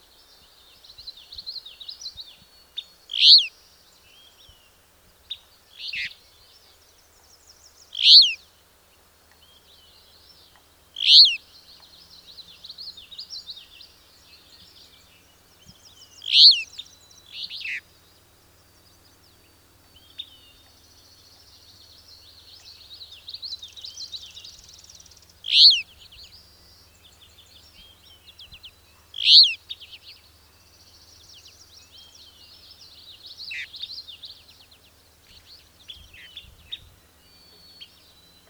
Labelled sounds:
Alder Flycatcher (Empidonax alnorum)
- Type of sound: call